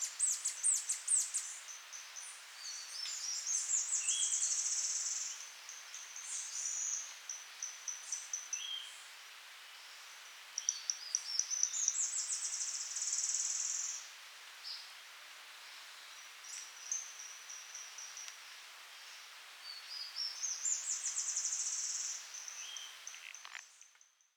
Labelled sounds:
Rufous-rumped Antwren (Euchrepomis callinota)
- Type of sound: song